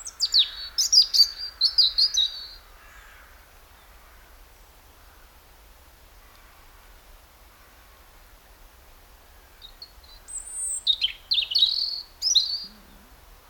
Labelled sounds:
European Robin (Erithacus rubecula)
- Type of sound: song